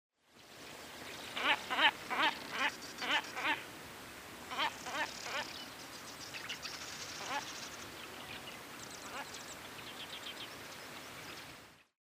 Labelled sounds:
White-faced Ibis (Plegadis chihi)
- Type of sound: flight call
- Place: west end of Pound Road, Niland, Imperial County, California, United States
- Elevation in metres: -70
- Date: 2015-04-27 16:56
- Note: it saw me and flew from marsh